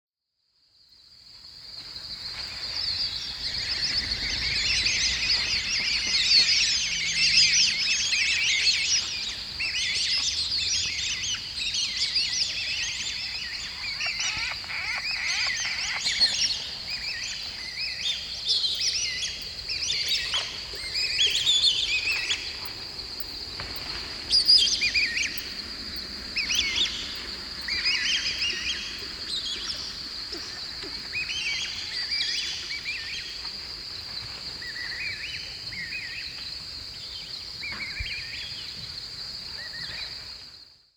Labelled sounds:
Spotted Whistling Duck (Dendrocygna guttata)
- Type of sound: call
- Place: Twelve Mile Lagoon, Lakefield National Park, Queensland, Australia
- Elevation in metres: 50
- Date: 2018-09-04 03:00
- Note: Calls from a flock at night